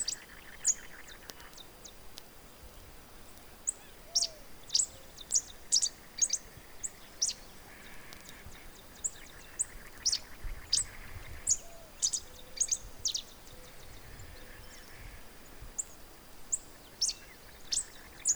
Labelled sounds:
Botteri's Sparrow (Peucaea botterii)
- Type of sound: song